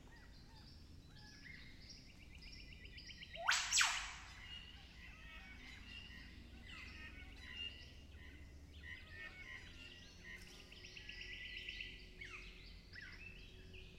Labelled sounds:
Eastern Whipbird (Psophodes olivaceus)